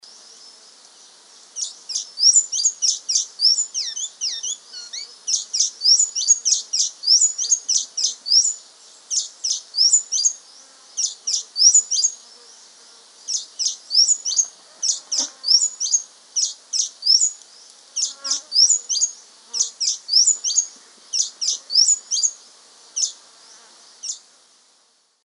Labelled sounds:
Cinnamon-throated Hermit (Phaethornis nattereri)
- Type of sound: song
- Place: Altos, Piaui, Brazil
- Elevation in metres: 100
- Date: 1998-03-06 10:08
- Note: Fazenda Isabel. Sounds of a lek formed by several birds in low bushes. This taxon is probably a good species: Phaethornis maranhaoensis